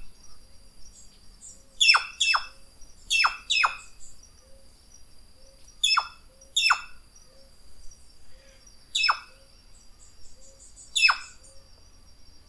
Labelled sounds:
Plush-crested Jay (Cyanocorax chrysops)
- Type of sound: song